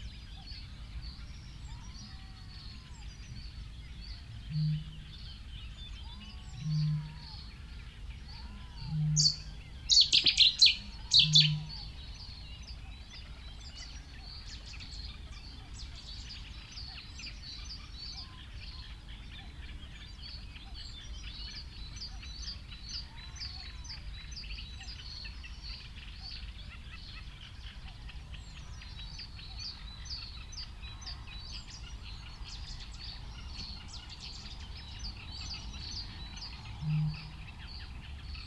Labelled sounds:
Eurasian Bittern (Botaurus stellaris)
- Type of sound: song